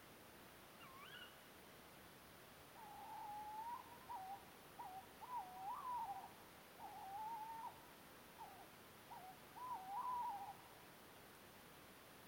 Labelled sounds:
Tawny Owl (Strix aluco)
- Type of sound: call, song
- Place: Écretteville-lès-Baons, Seine-Maritime, Normandie, France
- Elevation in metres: 130
- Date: 2020-04-15 01:30